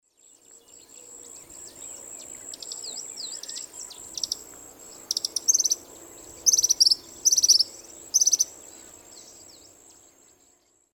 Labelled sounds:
Common Tody-Flycatcher (Todirostrum cinereum)
- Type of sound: call, song
- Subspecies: sclateri
- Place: Manabí: La Segua marsh (Chone lakes), Ecuador
- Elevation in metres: 20